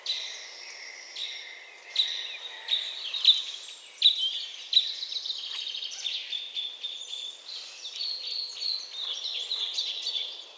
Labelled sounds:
Red Crossbill (Loxia curvirostra)
- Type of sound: flight call
- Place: Grande-Rivière Château, Jura, Bourgogne-Franche-Comté, France
- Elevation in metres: 1200
- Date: 2021-04-02 07:30